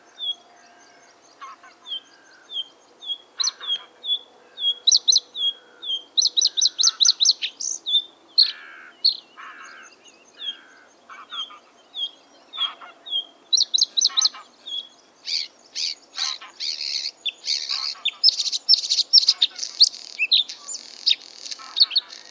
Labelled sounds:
Bluethroat (Luscinia svecica)
- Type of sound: song
- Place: Kalmthout, Antwerpen, Vlaanderen, Belgium
- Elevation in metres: 20
- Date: 2020-03-31 00:00